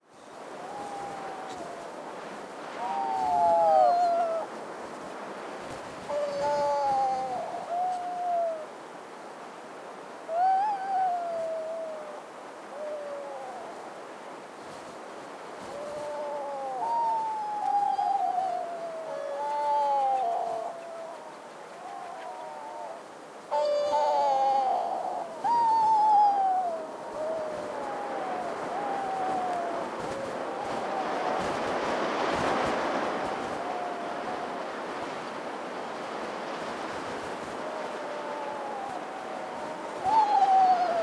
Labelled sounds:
Zino's Petrel (Pterodroma madeira)
- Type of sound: call
- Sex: female, male
- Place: Pico do Arieiro, Madeira, Portugal
- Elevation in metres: 1700
- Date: 2016-05-03 23:15
- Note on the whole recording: High-pass filtered (400Hz, 12dB)